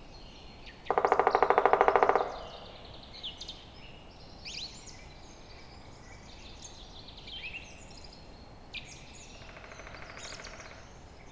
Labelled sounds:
Eurasian Three-toed Woodpecker (Picoides tridactylus)
- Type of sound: drumming